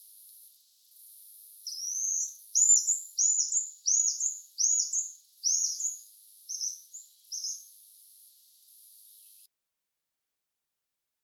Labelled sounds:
Slaty-backed Chat-Tyrant (Ochthoeca cinnamomeiventris)
- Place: Napo, Guacamayos ridge, Ecuador
- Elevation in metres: 2300
- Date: 2021-09-29 08:00